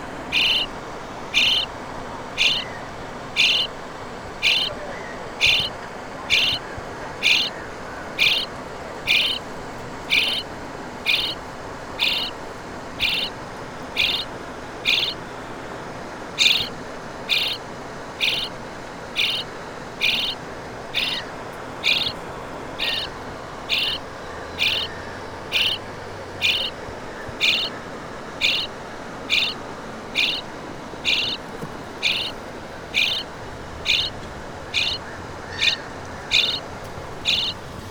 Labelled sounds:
Common Starling (Sturnus vulgaris)
- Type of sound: begging call
- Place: Halistenkoski, Turku, Varsinais-Suomi, Finland
- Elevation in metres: 10
- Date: 2023-05-22 21:00